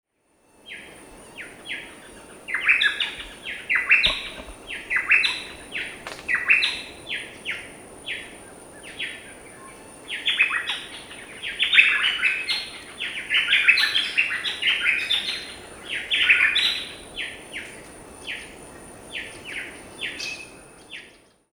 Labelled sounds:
Polynesian Wattled Honeyeater (Foulehaio carunculatus)
- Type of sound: song
- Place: Fituta, Manu'a, United States
- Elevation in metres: 500
- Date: 2014-02-05 11:00